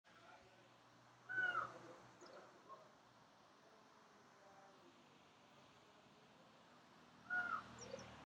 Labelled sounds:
Northern Raven (Corvus corax)
- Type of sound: song
- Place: Brissago, Locarno, Ticino, Switzerland
- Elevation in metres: 300
- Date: 2017-07-03 08:30